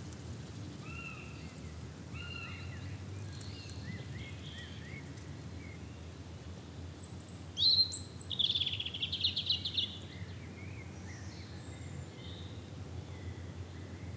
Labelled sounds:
European Robin (Erithacus rubecula)
- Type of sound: song